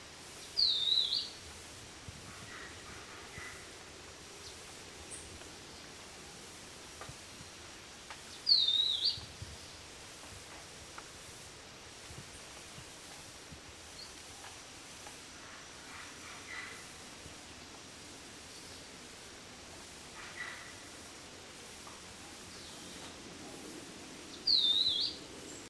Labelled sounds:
Greenish Elaenia (Myiopagis viridicata)
- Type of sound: song